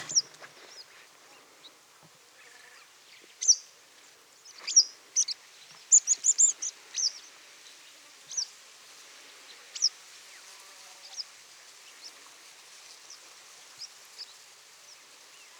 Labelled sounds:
Western Yellow Wagtail (Motacilla flava)
- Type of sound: flight call
- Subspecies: leucocephala
- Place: Zereg, Khovd, Mongolia
- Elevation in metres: 1100
- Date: 2022-09-04 08:30